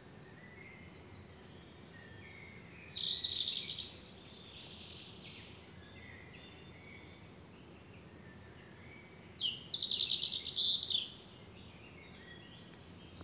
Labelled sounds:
European Robin (Erithacus rubecula)
- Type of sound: song